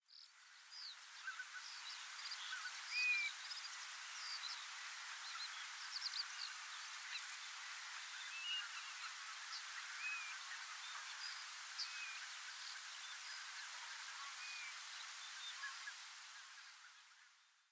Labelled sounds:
European Golden Plover (Pluvialis apricaria)
- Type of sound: flight call
- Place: Hondsbroekse pleij, Westervoort, Gelderland, Netherlands
- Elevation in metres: 20
- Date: 2022-03-14 08:51